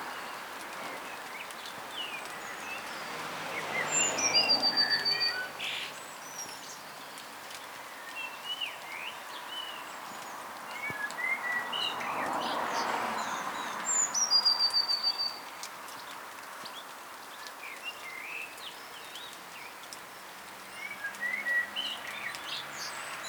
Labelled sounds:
Eurasian Blue Tit (Cyanistes caeruleus)
- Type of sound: song